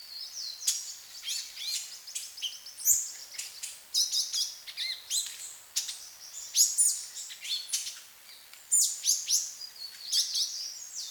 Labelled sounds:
Black-goggled Tanager (Trichothraupis melanops)
- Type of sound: song
- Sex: male
- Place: Timbó, Timbó, Santa Catarina, Brazil
- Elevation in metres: 90
- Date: 2016-07-02 10:34